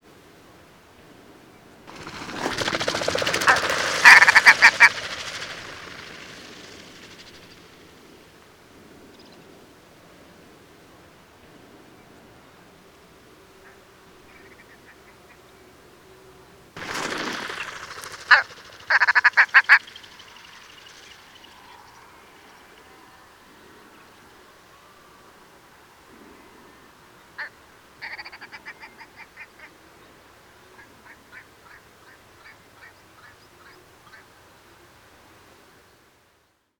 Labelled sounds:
Willow Ptarmigan (Lagopus lagopus)
- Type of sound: call
- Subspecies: scotica
- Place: North York Moors National Park, North Yorkshire, United Kingdom
- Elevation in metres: 340
- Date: 2013-07-08 12:00
- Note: Call of flushed bird